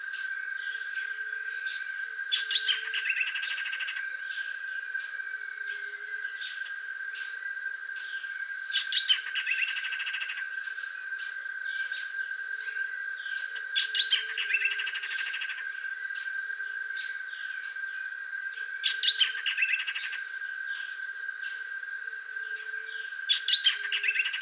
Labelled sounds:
Black-headed Saltator (Saltator atriceps)
- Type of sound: dawn song